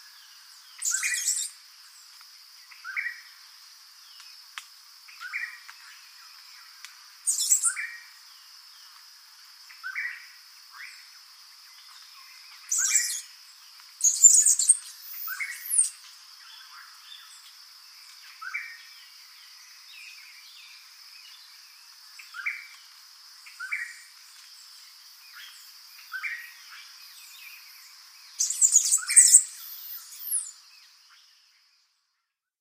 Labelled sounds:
Sooty Grassquit (Asemospiza fuliginosa)
- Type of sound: call, song
- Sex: male
- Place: Reserva Ecológica de Guapi Açu (REGUA), RJ, Brazil
- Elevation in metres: 30
- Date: 2015-11-22 09:00
- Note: same birds as XC291574, immat. male